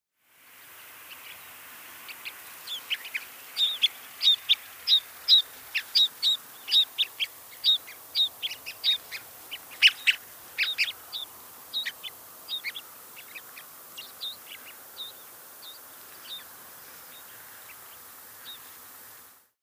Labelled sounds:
Black Rosy Finch (Leucosticte atrata)
- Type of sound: flight call
- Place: Beartooth Pass area, Carbon County, Montana, United States
- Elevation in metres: 3100
- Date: 2015-06-03 09:46
- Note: three flying over alpine tundra